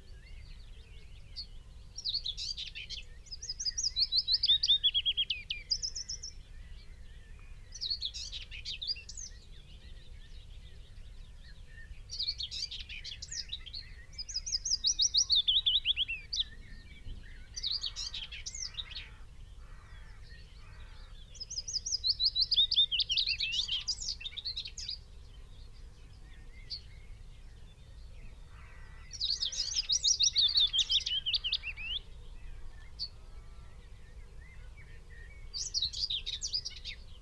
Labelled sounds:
Willow Warbler (Phylloscopus trochilus)
- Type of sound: song